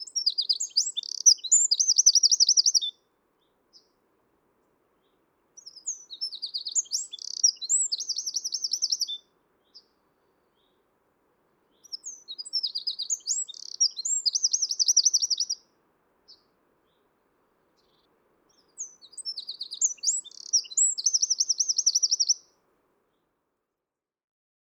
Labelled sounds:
Eurasian Wren (Troglodytes troglodytes)
- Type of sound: song